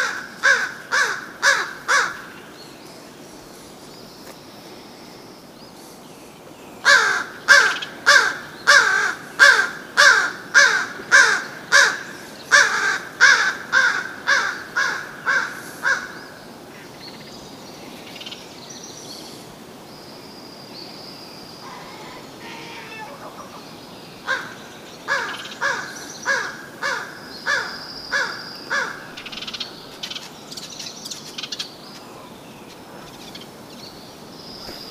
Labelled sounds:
American Crow (Corvus brachyrhynchos)
- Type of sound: call